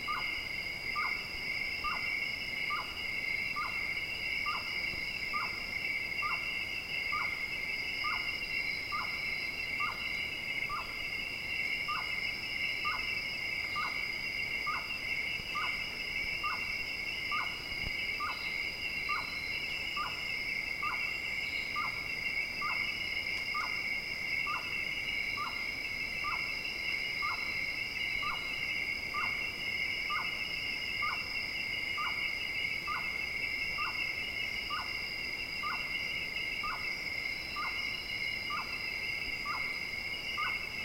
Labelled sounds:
Brown Nightjar (Veles binotatus)
- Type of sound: song